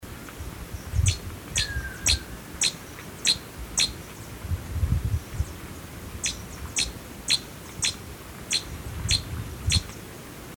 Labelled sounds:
Sparkling Violetear (Colibri coruscans)
- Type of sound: song
- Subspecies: coruscans
- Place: Loja: Celica mts.: w-slope between Celica and Guachanamá, Ecuador
- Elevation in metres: 2450
- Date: 1991-04-11 17:36